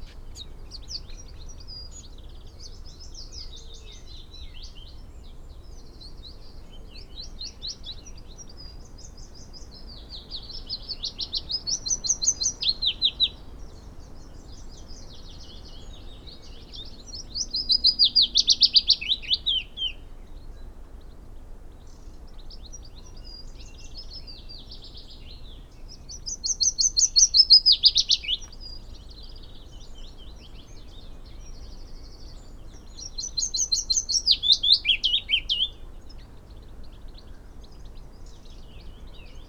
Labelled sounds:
Willow Warbler (Phylloscopus trochilus)
- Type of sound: song